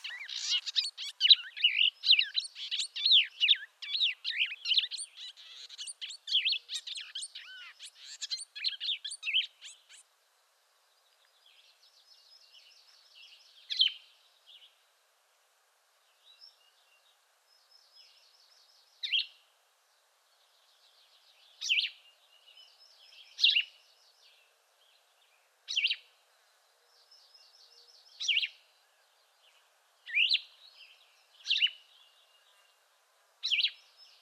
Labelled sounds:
Plumbeous Vireo (Vireo plumbeus)
- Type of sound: song